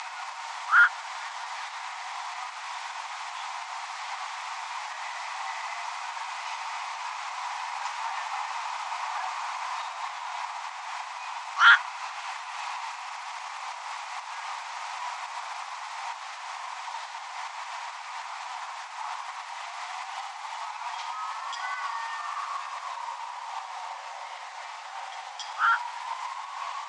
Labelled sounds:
Black-crowned Night Heron (Nycticorax nycticorax)
- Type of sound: flight call, nocturnal flight call
- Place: Ixelles Couronne, Bruxelles, Belgium
- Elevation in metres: 80
- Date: 2023-09-08 21:30